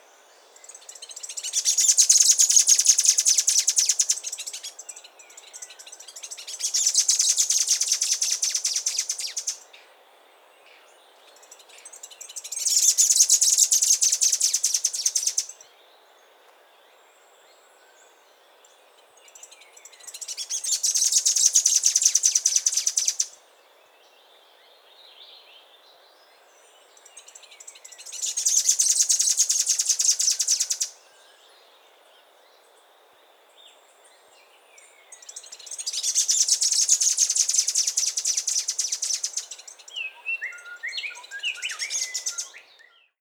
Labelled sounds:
Black-eared Hemispingus (Sphenopsis melanotis)
- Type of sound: song
- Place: Ibagué, Tolima, Colombia
- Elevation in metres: 2100
- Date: 2020-07-23 06:00